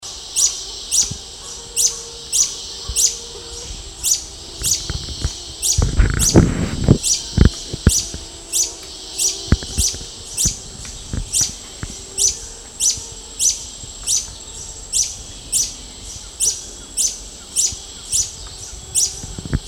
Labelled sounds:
Long-billed Hermit (Phaethornis longirostris)
- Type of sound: song
- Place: La Selva Biological Station, Sarapiqui, Heredia, Costa Rica
- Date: 2010-05-28 7:44